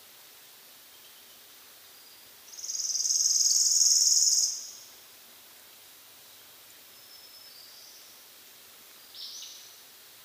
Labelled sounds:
Worm-eating Warbler (Helmitheros vermivorum)